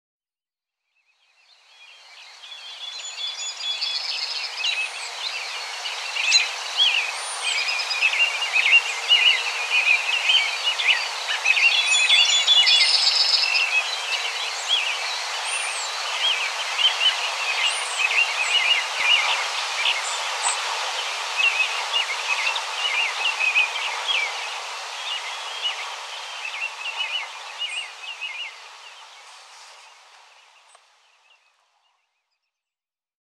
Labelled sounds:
American Robin (Turdus migratorius)
- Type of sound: song
- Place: Tamalco Township (near Keyesport), Bond County, Illinois, United States
- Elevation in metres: 150
- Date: 2015-03-01 08:00
- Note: Many robins were on the ground in a field in the specified map location. Some equalization was made on the recording to bring out the bird calls. The birds were anywhere from 100 feet to 500 feet from the recording device. A TASCAM DR-40 field recorder was used. There is a plumbing drain pipe (coming from a house nearby) making the water sound. It was a cold, foggy, southern Illinois, March morning at 8am